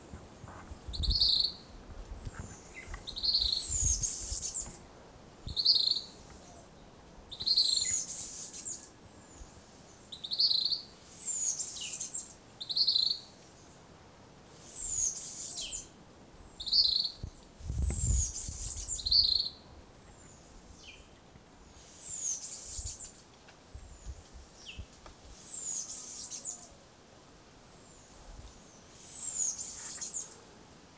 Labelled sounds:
Grey Kingbird (Tyrannus dominicensis)
- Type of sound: song
- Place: Windwardside, Saba, Netherlands
- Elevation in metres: 380
- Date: 2013-02-25 07:10
- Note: Calling from a wire on "The Road" at English Quarter near entrance to Spring bay trail